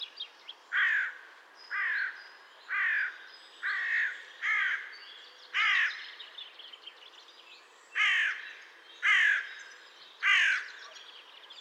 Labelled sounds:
Carrion Crow (Corvus corone)
- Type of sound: call
- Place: Péruwelz, Hainaut, Wallonie, Belgium
- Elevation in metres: 50
- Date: 2021-02-25 09:00